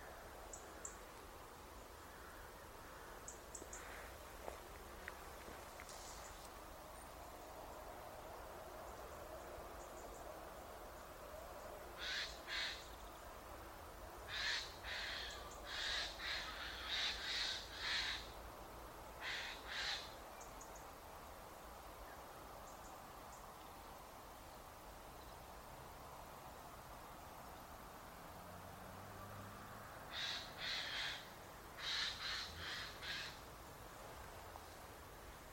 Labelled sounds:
Eurasian Jay (Garrulus glandarius)
- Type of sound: call